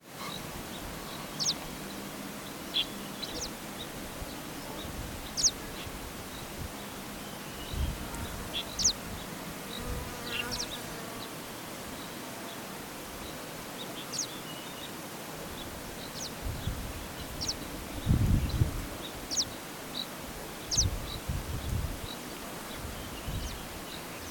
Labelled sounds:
Grey-throated Martin (Riparia chinensis)
- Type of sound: flight call
- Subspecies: chinensis
- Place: Taiwan, Hualien County, Taiwan Province
- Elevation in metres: 100
- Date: 2012-03-28 16:58